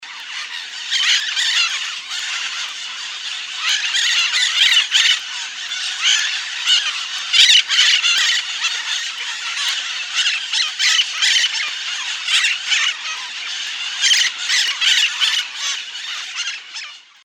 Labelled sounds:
White-eyed Parakeet (Psittacara leucophthalmus)
- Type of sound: call, calls, perched and in flight
- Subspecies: leucophthalmus
- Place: São Roque de Minas, Minas Gerais, Brazil
- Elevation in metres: 850
- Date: 2001-04-17 14:49